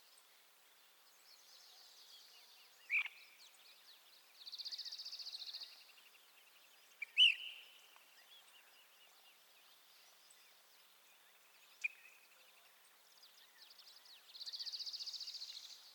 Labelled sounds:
Ash-throated Flycatcher (Myiarchus cinerascens)
- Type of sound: call